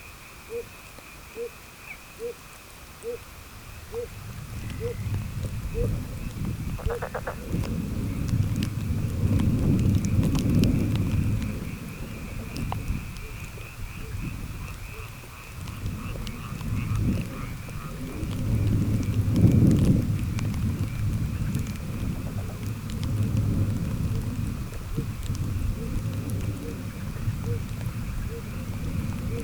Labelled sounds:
Von Schrenck's Bittern (Ixobrychus eurhythmus)